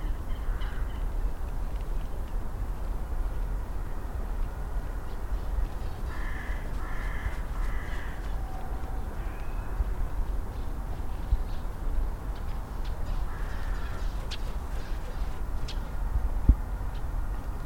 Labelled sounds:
Carrion Crow (Corvus corone)
- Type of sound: call